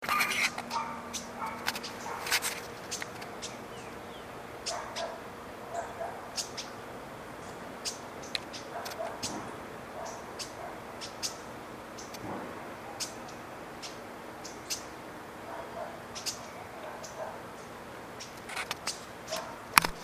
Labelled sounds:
Grey-throated Warbling Finch (Microspingus cabanisi)
- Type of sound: song
- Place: Francisco Beltrão, Parana, Brazil
- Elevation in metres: 550
- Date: 2012-08-25 10:00